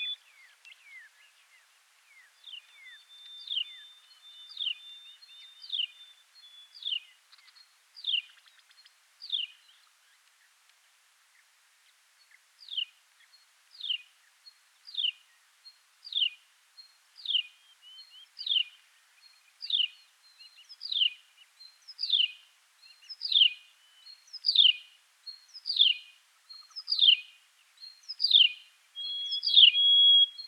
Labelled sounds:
Chirruping Wedgebill (Psophodes cristatus)
- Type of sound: song